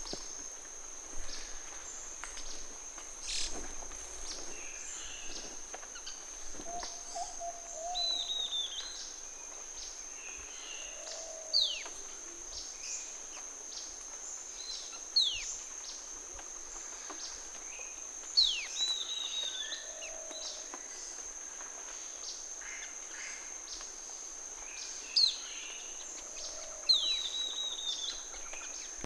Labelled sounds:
Yellow-bellied Tyrannulet (Ornithion semiflavum)
- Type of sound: song